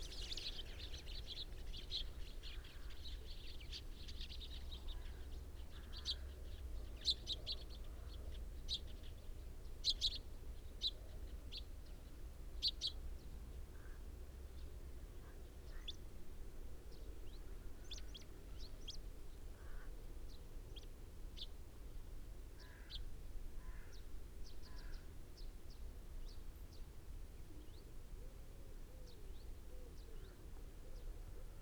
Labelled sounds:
Eurasian Tree Sparrow (Passer montanus)
- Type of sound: call, flight call
- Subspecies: montanus
- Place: Ryedale District (near West Lutton), North Yorkshire, England, United Kingdom
- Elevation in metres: 100
- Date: 2021-09-09 07:35